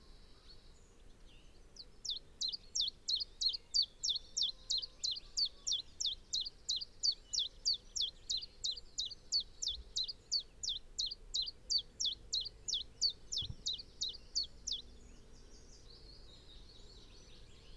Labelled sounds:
Common Chiffchaff (Phylloscopus collybita)
- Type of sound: song